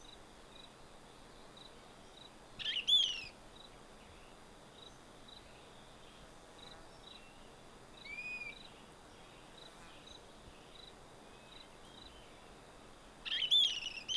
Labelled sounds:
Dusky-capped Flycatcher (Myiarchus tuberculifer)
- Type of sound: call